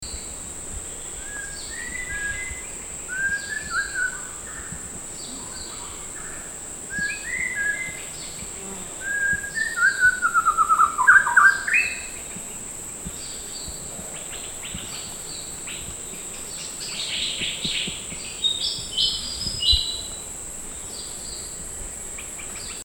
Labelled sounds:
White-crowned Shama (Copsychus stricklandii)
- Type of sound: song
- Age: adult
- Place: Kinabatangan District (near Kinabatangan), Bahagian Sandakan, Sabah, Malaysia
- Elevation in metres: 20
- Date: 2022-05-25 07:00